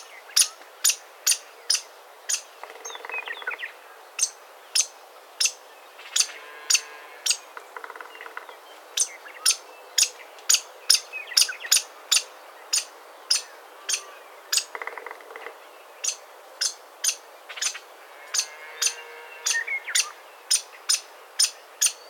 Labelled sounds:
Lewis's Woodpecker (Melanerpes lewis)
- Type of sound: call